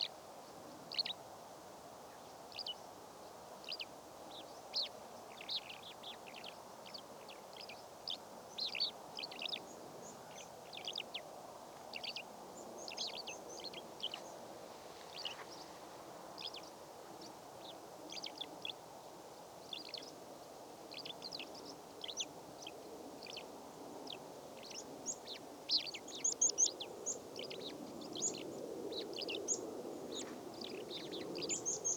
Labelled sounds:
Richard's Pipit (Anthus richardi)